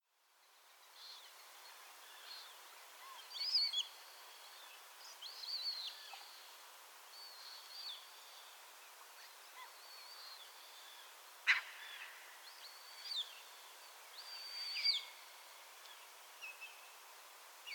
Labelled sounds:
Caspian Tern (Hydroprogne caspia)
- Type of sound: begging call, call
- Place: Hällögern; Västerbotten, Sweden
- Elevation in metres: 0
- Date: 2020-07-22 04:00
- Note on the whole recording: A calling adult being shadowed by two juveniles in flight, both giving begging calls for food